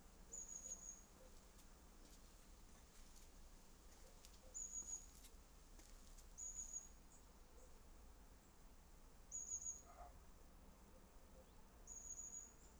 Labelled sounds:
Common Chiffchaff (Phylloscopus collybita)
- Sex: female
- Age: adult
- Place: Cuenca Alta del Manzanares (near Soto del Real), Madrid, Comunidad de Madrid, Spain
- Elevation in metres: 950
- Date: 2022-11-16 09:30
- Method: in the hand